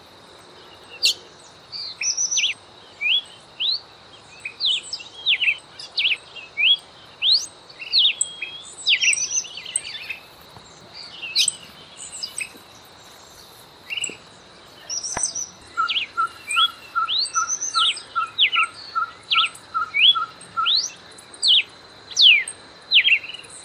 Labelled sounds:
Red-cowled Cardinal (Paroaria dominicana)
- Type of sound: song
- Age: adult
- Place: Setor Samambaia, mata seca, perto da UFG-Agronomia, Goiânia-Goiás, Brazil
- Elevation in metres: 750
- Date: 2020-04-29 7:17